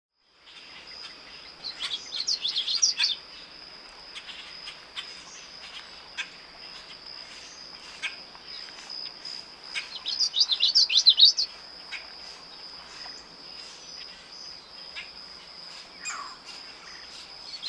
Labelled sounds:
Common Yellowthroat (Geothlypis trichas)
- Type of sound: song
- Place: Malabar Scrub Sanctuary, Malabar, Brevard County, Florida, United States
- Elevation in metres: 10
- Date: 2018-04-08 08:56